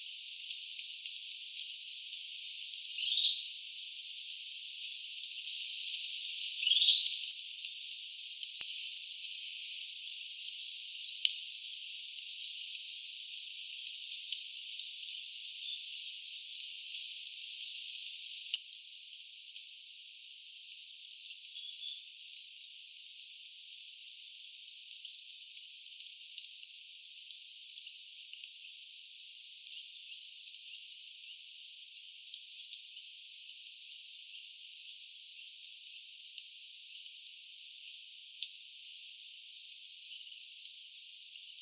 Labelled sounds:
European Crested Tit (Lophophanes cristatus)
- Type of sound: call
- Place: Aussurucq, Pyrénées-Atlantiques, Aquitaine, France
- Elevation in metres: 800
- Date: 2014-09-28 11:00
- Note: Bird calling up in old beeches. Thank you in advance for help. Bernard